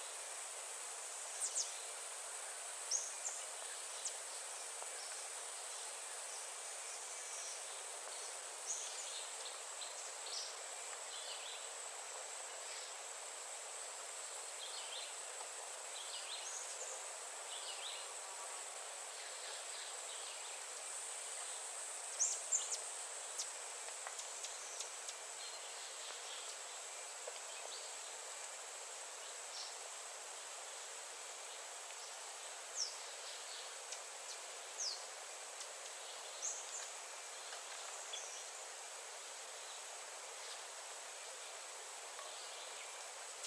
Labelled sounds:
Russet Antshrike (Thamnistes anabatinus)
- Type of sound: call